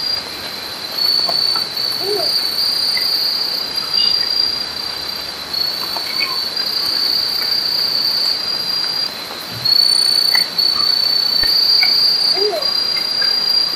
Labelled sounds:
Black-banded Owl (Strix huhula)
- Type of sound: call
- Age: adult
- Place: Nerópolis, Goiás-Fundação Paulo de Tarso, Brazil
- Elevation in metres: 850
- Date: 2020-05-20 6:04